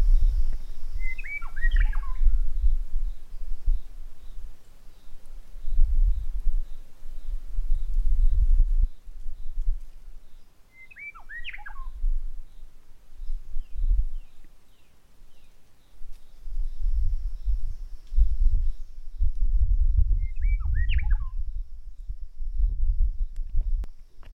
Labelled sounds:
Whiskered Wren (Pheugopedius mystacalis)
- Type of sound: call